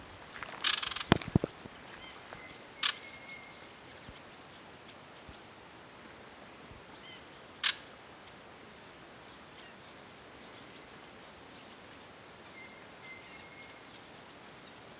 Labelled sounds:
Manchurian Bush Warbler (Horornis canturians)
- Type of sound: call
- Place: Taiwan, Nantou County, Taiwan Province
- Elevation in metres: 1300
- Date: 2020-01-03 07:31
- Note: Typical call by an individual in the upper canopy of a tree